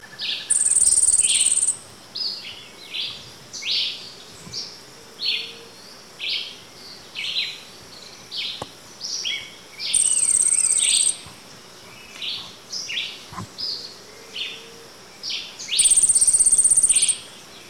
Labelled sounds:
Yellow-faced Grassquit (Tiaris olivaceus)
- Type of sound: song
- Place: Gomez Farias area, Tamaulipas, Mexico
- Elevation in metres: 100
- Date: 2000-06-05 10:00
- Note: ID certainty 100%. (Archiv. tape 104 side A track 37 seq. A)